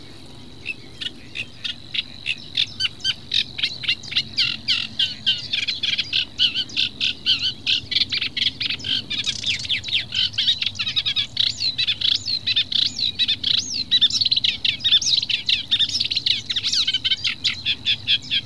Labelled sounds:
Eurasian Reed Warbler (Acrocephalus scirpaceus)
- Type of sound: song
- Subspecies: scirpaceus
- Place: Lexmond, Vijfheerenlanden, Utrecht, Netherlands
- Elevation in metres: 0
- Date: 2022-05-06 6:55